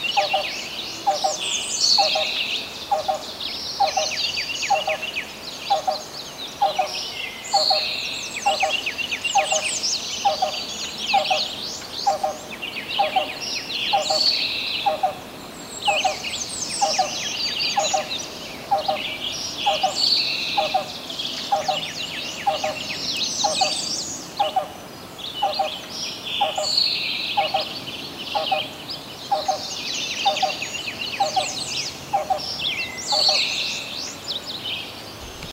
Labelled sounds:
Black-billed Cuckoo (Coccyzus erythropthalmus)
- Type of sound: song